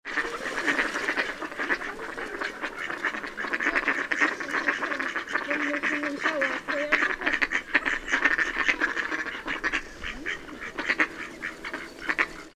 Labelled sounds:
Mallard (Anas platyrhynchos)
- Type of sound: song
- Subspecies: platyrhynchos
- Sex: female
- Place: Gmina Piecki (near Krutyń), mrągowski, warmińsko-mazurskie, Poland
- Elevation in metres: 130
- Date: 2016-02-15 14:00
- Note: Three females with "head side" position adoring the males